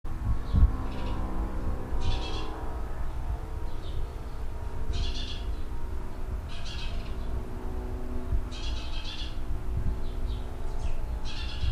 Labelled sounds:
House Sparrow (Passer domesticus)
- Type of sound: call
- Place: dos hermanas, sevilla, andalucía, Spain
- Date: 2014-07-10